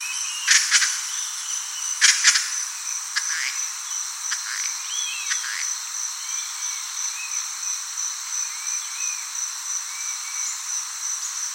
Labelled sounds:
Band-backed Wren (Campylorhynchus zonatus)
- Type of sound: song
- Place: Reserva Natural Cañon del Río Claro “ El Refugio”, Antioquia, Colombia
- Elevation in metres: 440
- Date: 2012-09-28 09:10
- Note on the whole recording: OHM 151. No observado, vocalizando en arboles dispersos en borde de bosque